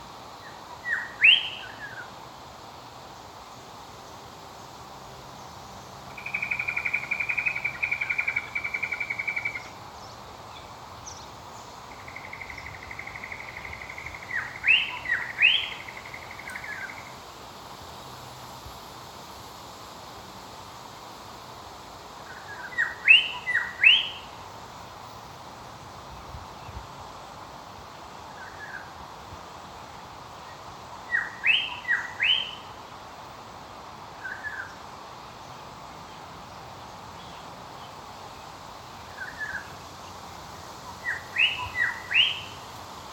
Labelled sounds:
Grey Shrikethrush (Colluricincla harmonica)
- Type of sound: song
- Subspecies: harmonica
- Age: adult
- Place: Aspley, Brisbane City, Queensland, Australia
- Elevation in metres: 30
- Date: 2020-09-19 09:18